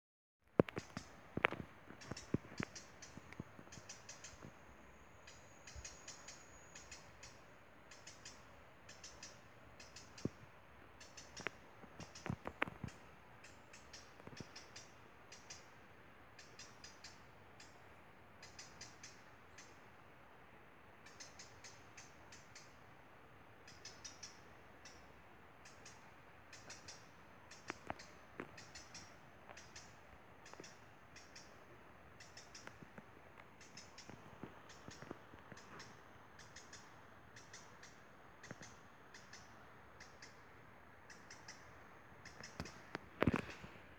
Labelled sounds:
Antioquia Wren (Thryophilus sernai)
- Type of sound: call
- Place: Bolombolo, Km 3 towards Concordia, Colombia
- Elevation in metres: 750
- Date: 2015-11-08 11:00